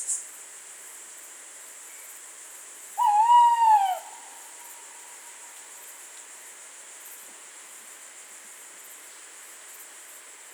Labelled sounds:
Tawny Owl (Strix aluco)